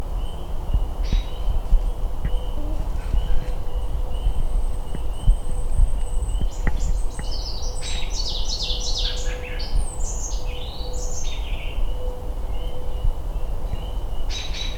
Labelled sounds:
Ovenbird (Seiurus aurocapilla)
- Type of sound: flight song, song
- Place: Halifax (near Timberlea), Halifax Regional Municipality, Nova Scotia, Canada
- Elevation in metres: 120
- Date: 2012-05-27 21:00
- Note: I was attempting to record a hermit thrush that had stopped singing, and caught this ovenbird "flight song" (used mostly in the nighttime) on tape. I was in Acadian forest along a logging road. It was dusk and I didn't observe the bird